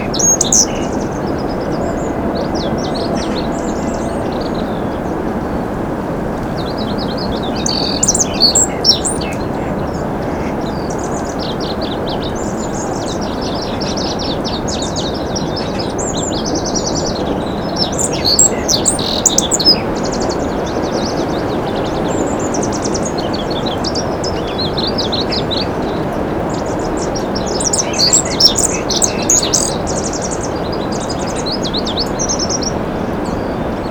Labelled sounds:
Black-faced Bunting (Emberiza spodocephala)
- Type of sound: song